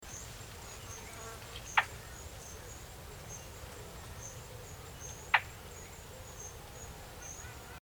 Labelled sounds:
Eastern Nicator (Nicator gularis)
- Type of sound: call
- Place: Lotri Bay, Siavonga, Southern Province, Zambia
- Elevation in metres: 500
- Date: 2023-05-21 08:00